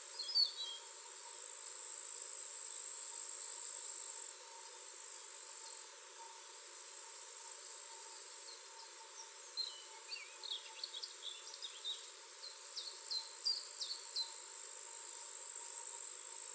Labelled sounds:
European Robin (Erithacus rubecula)
- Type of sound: song